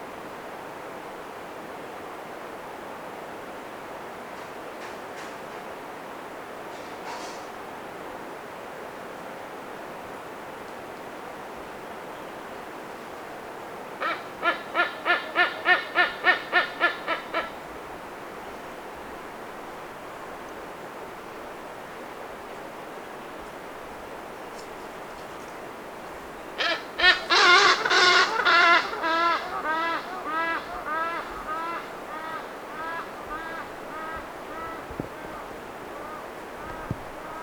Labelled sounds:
Silvery-cheeked Hornbill (Bycanistes brevis)
- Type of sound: call